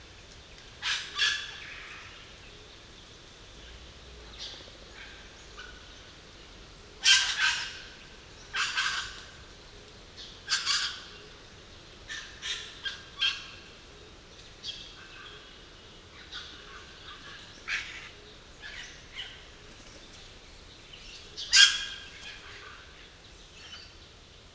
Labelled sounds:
Red Wattlebird (Anthochaera carunculata)
- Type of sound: call
- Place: Horsnell Gully, Adelaide Hills Council, South Australia, Australia
- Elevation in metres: 280
- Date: 2021-05-09 17:30